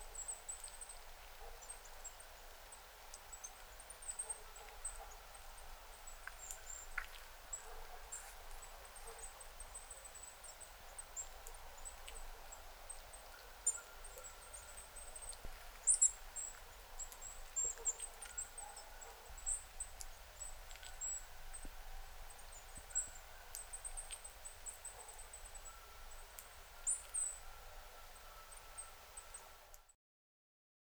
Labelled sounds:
Goldcrest (Regulus regulus)
- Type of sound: call